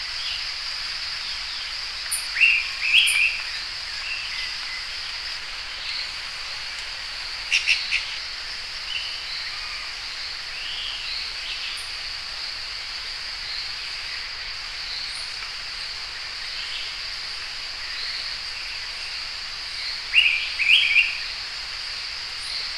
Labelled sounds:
Araripe Manakin (Antilophia bokermanni)